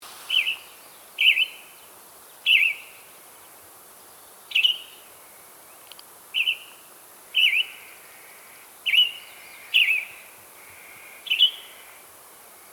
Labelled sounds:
Western Tanager (Piranga ludoviciana)
- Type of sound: song
- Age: adult
- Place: Lost Cannon Mountain, Mono County, California, United States
- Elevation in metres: 2900
- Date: 2022-07-02 05:00
- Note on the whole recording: About 20m away in conifer forest